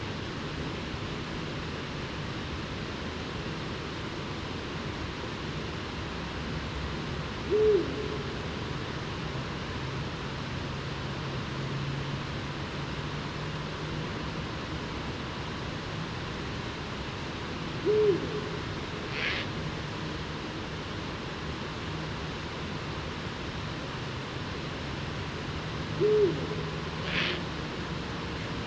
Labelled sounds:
Eurasian Eagle-Owl (Bubo bubo)